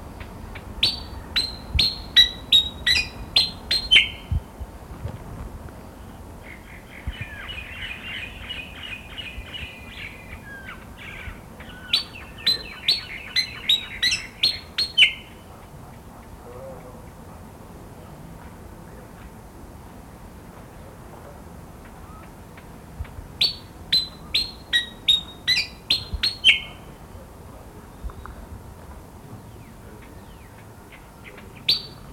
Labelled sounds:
Willie Wagtail (Rhipidura leucophrys)
- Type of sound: song